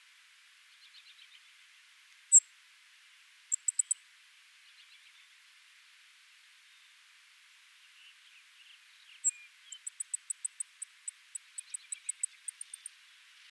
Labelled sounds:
Brewer's Sparrow (Spizella breweri)